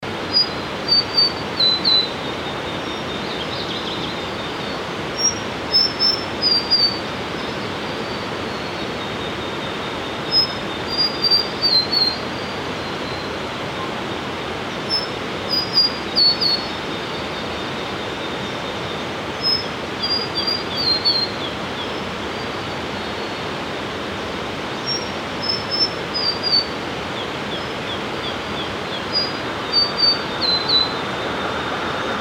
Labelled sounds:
Large-billed Leaf Warbler (Phylloscopus magnirostris)
- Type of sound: song
- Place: Labahe, Sichuan Province, China
- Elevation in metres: 1200
- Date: 2019-06-08 06:45